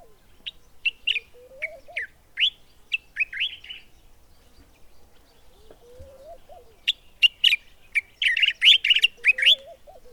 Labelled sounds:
Common Bulbul (Pycnonotus barbatus)
- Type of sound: song
- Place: Larabanga, West Gonja, Northern Region, Ghana
- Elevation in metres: 170
- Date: 2001-01-27 08:00
- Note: No modification. Near the village, but no exact location